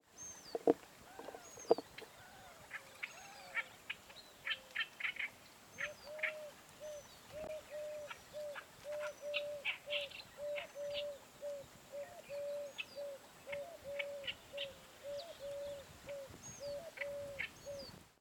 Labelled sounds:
Western Marsh Harrier (Circus aeruginosus)
- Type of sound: flight call
- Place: Lulu Island, Abu Dhabi, United Arab Emirates
- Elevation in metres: 0
- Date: 2020-12-05 10:30